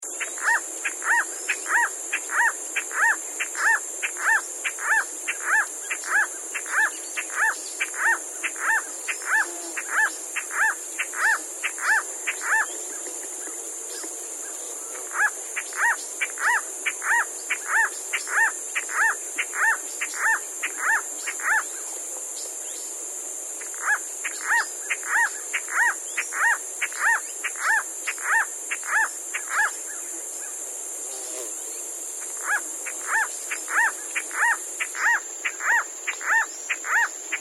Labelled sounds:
Rio Branco Antbird (Cercomacra carbonaria)
- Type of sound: song
- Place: Passarão, RR, Brazil
- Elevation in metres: 80
- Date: 2010-10-05 09:23
- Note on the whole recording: RTP. Songs from a male